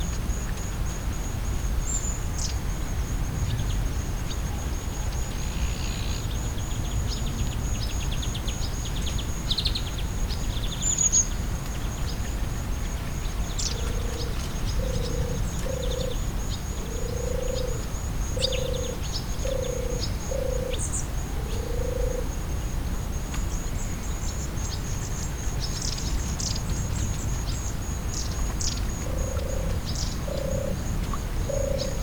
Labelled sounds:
Long-tailed Tit (Aegithalos caudatus)
- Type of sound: call, song
- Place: Mata Nacional das Dunas de Vila Real de Santo António (near Vila Real de Santo António), Vila Real de Santo António, Faro, Portugal
- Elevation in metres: 0
- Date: 2019-06-28 11:08